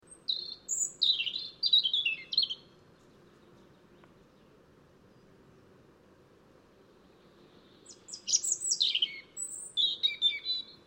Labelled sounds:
European Robin (Erithacus rubecula)
- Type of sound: song
- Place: Vaulnaveys-le-Bas, Isère, Auvergne-Rhône-Alpes, France
- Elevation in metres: 1300
- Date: 2019-06-30 09:00